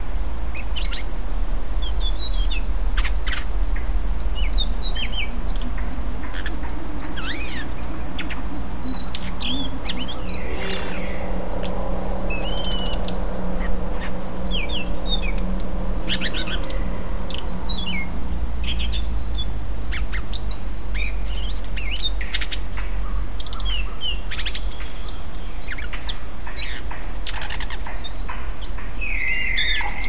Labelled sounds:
White-bellied Blue Robin (Sholicola albiventris)
- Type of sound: song
- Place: Kodaikanal, Dindigul, Tamil Nadu, India
- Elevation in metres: 2100
- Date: 2018-12-23 07:30